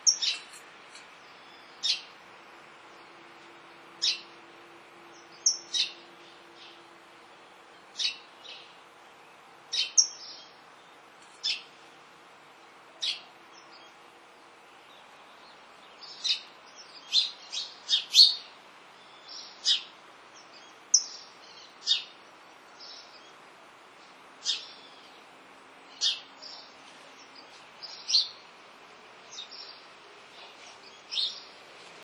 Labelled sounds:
Saffron Finch (Sicalis flaveola)
- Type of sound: call